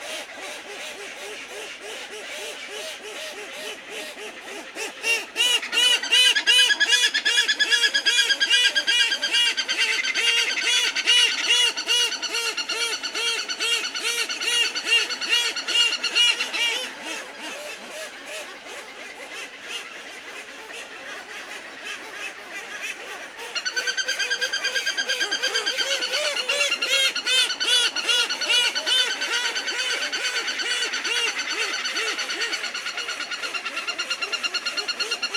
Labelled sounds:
Westland Petrel (Procellaria westlandica)